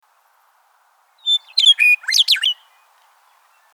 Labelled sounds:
Western Meadowlark (Sturnella neglecta)
- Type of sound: song
- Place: Erie, Boulder County, Colorado, United States
- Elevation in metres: 1600
- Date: 2015-04-04 06:50
- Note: A Western Meadowlark along the road north of Prince Lake No. 2